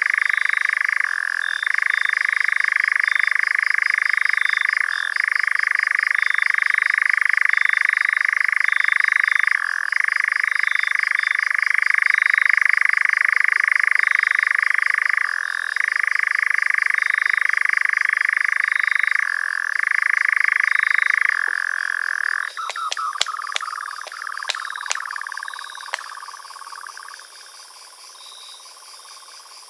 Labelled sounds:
European Nightjar (Caprimulgus europaeus)
- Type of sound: song